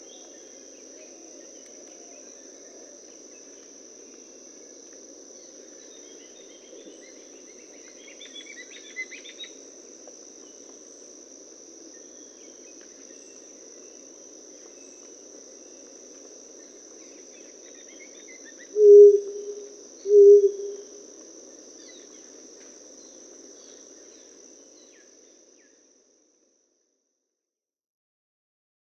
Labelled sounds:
Green-billed Coucal (Centropus chlororhynchos)
- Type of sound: song